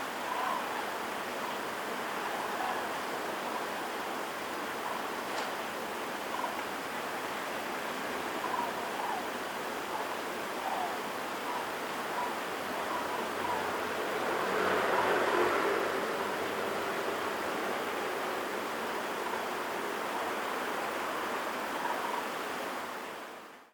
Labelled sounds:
Common Crane (Grus grus)
- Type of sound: nocturnal flight call